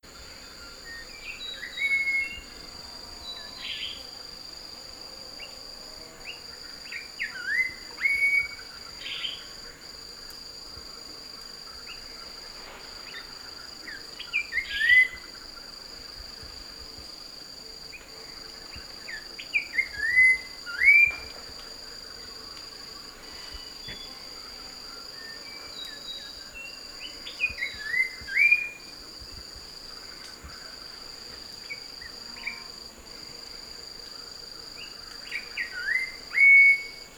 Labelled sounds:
Tanzanian Illadopsis (Illadopsis distans)
- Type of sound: song
- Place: Unguja Ukuu (western part of Jozani NP_rarely visited_includes birds from just outside the forest), Tanzania
- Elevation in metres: 40
- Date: 2021-02-02 07:08